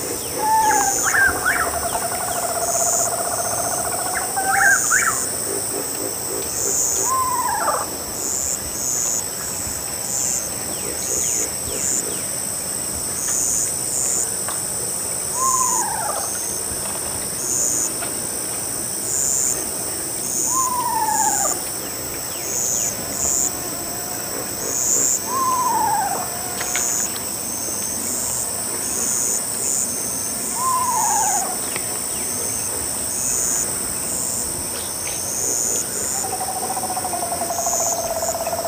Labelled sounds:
Eastern Screech Owl (Megascops asio)
- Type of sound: song